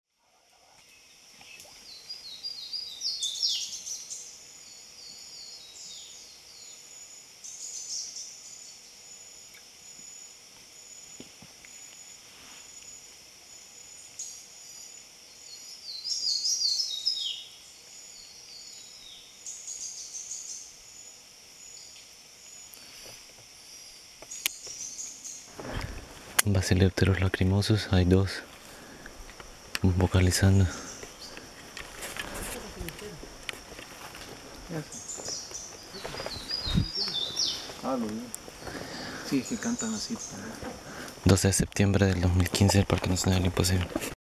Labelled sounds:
Fan-tailed Warbler (Basileuterus lachrymosus)
- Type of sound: song
- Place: Parque Nacional El Imposible, El Salvador
- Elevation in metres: 800
- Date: 2015-09-12 08:30